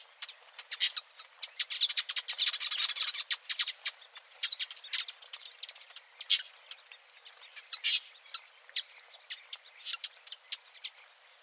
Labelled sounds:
Black-headed Weaver (Ploceus melanocephalus)